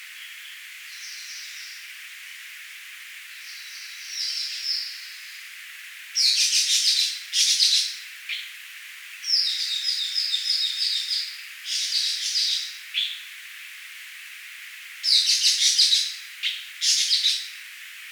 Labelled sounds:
Common Square-tailed Drongo (Dicrurus ludwigii)
- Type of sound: call
- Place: Funo camp, Chita Forest, southern Udzungwa Scarp, Tanzania
- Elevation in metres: 896
- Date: 2019-07-06 17:19